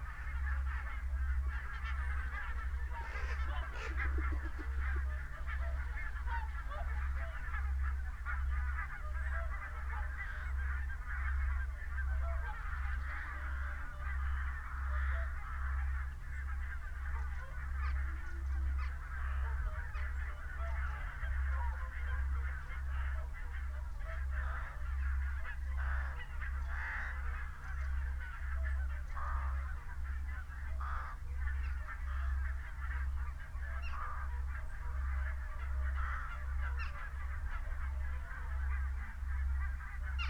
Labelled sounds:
Barnacle Goose (Branta leucopsis)